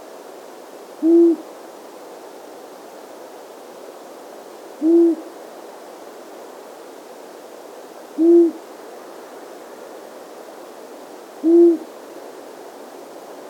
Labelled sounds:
Long-eared Owl (Asio otus)
- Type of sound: song